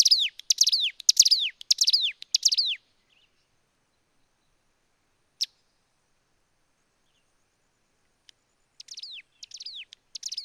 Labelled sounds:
Brown Prinia (Prinia polychroa)